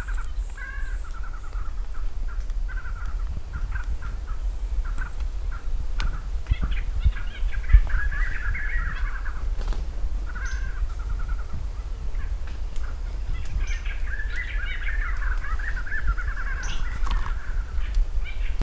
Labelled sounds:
Cameroon Greenbul (Arizelocichla montana)
- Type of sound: song